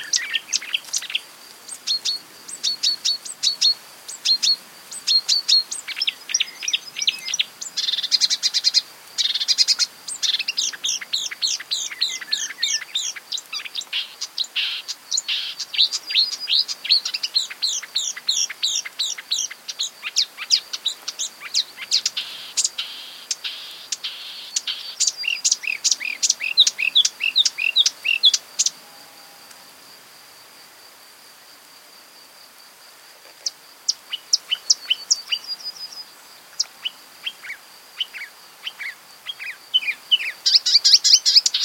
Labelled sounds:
Marsh Warbler (Acrocephalus palustris)
- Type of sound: song